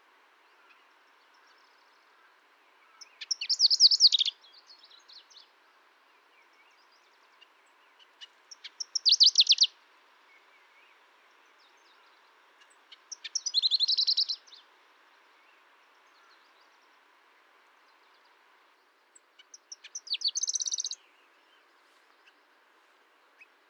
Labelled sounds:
Yellow-streaked Warbler (Phylloscopus armandii)
- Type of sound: song